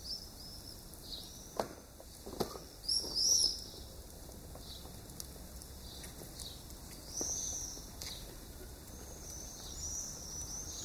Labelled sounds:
Common Swift (Apus apus)
- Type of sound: flight call